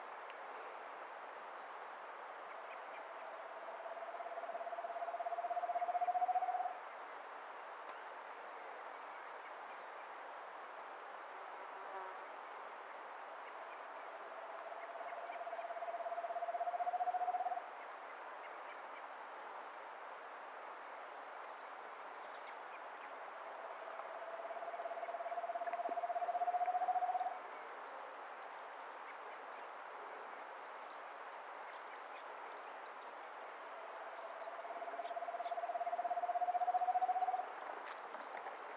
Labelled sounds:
Undulated Antpitta (Grallaria squamigera)
- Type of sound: song
- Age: adult
- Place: Corani pipeline road, Chapare, Cochabamba Department, Bolivia
- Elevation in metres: 3000
- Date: 2022-08-15 08:16